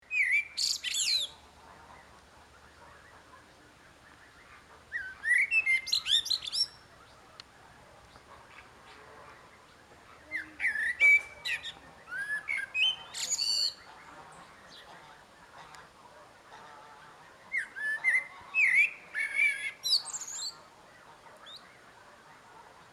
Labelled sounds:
Common Blackbird (Turdus merula)
- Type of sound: song
- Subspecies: merula
- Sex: male
- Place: Toky, Pidvolochys'kyi district, Ternopil's'ka oblast, Ukraine
- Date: 2016-06-23 21:15